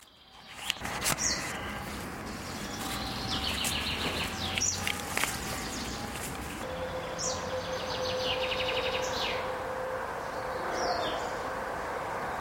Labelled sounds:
Greenish Warbler (Phylloscopus trochiloides)
- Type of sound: call
- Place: Poznań (near Poznan), Poznań County, Greater Poland Voivodeship, Poland
- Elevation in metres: 80
- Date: 2014-06-04 17:30